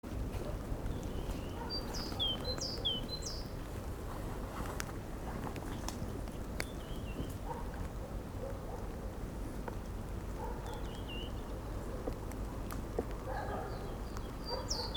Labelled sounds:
Great Tit (Parus major)
- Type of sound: song
- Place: Noyabrsk, Gorod Noyabr'sk, Yamalo-Nenetskiy, Russian Federation
- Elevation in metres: 100
- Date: 2018-06-03 11:30